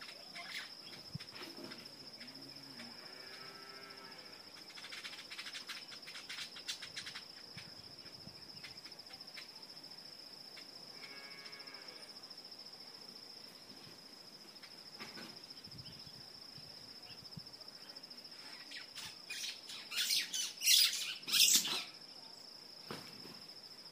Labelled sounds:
White-browed Sparrow-Weaver (Plocepasser mahali)
- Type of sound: call